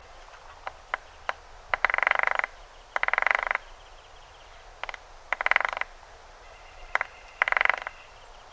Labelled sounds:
Arizona Woodpecker (Leuconotopicus arizonae)
- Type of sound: drumming
- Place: Madera Canyon area, AZ, United States
- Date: 2007-02-16 10:45
- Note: ID certainty 100%. (Archiv. tape 500 side A track 202 seq. A)